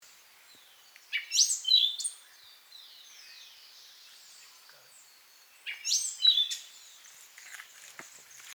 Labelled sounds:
Orange-billed Nightingale-Thrush (Catharus aurantiirostris)
- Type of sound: song
- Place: Manaure, Cesar, Colombia
- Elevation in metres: 2300
- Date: 2019-10-25 08:00